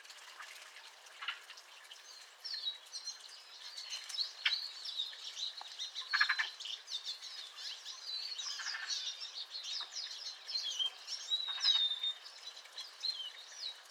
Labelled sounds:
Curve-billed Thrasher (Toxostoma curvirostre)
- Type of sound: alarm call